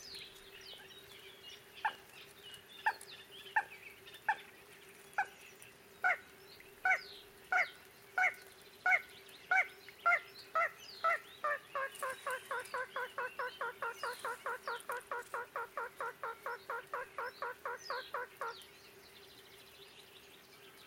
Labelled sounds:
Little Crake (Zapornia parva)
- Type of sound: song
- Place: Gmina Przemków (near Przemków), polkowicki, Województwo dolnośląskie, Poland
- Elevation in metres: 130
- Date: 2019-05-11 17:00